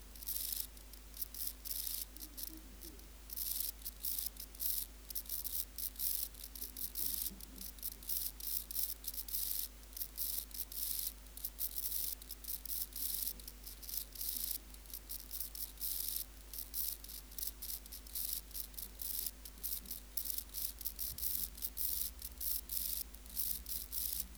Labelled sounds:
Chorthippus karelini
- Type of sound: courtship song